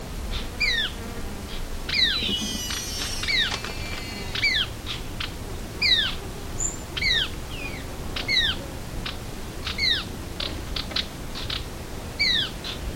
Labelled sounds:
Stripe-breasted Spinetail (Synallaxis cinnamomea)
- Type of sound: song
- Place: Ocaña, Agua de la Virgen, Cerro de la virgen, Norte de Santander, Colombia
- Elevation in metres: 1600
- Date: 2005-07-29 8:27